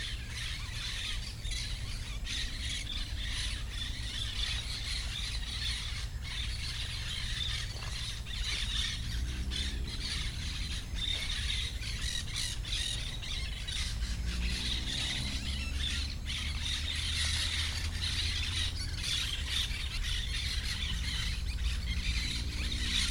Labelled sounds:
Brown-throated Parakeet (Eupsittula pertinax)
- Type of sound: flight call, song
- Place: Las Lajas, Chiriqui, Panama
- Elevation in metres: 20
- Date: 2017-05-01 17:54
- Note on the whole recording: At least 100 parakeets in a tree above a dirt road. They flushed as I approached, then perched in a nearby tree